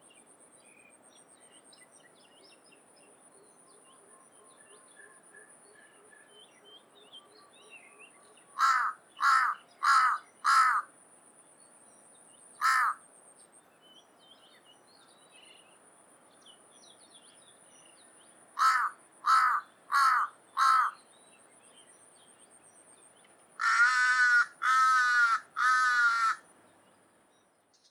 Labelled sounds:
Large-billed Crow (Corvus macrorhynchos)
- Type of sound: call